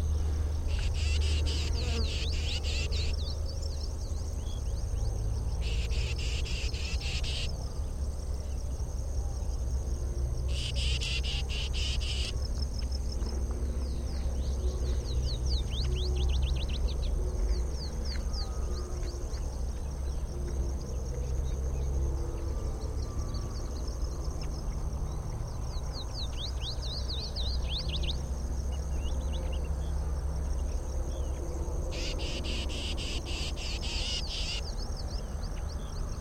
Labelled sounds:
Loggerhead Shrike (Lanius ludovicianus)
- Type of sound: song